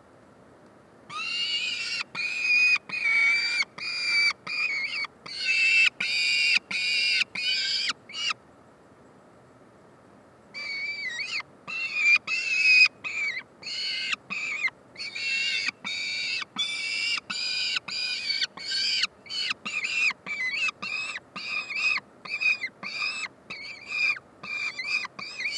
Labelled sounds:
Peregrine Falcon (Falco peregrinus)
- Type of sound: begging call